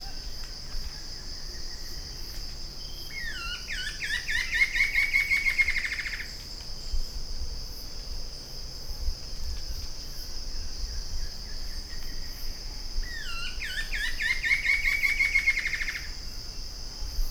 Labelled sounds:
Common Paradise Kingfisher (Tanysiptera galatea)
- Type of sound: song
- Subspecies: doris
- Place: Morotai, Indonesia
- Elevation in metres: 65
- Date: 2016-09-27